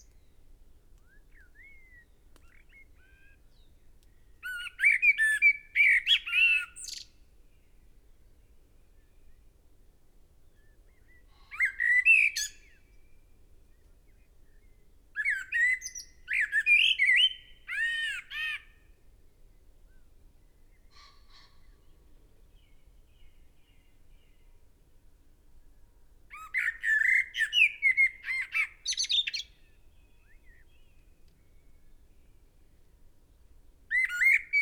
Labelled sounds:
Common Blackbird (Turdus merula)
- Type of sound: song